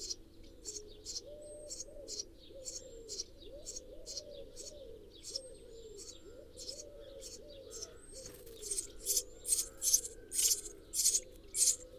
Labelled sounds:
Eurasian Tree Sparrow (Passer montanus)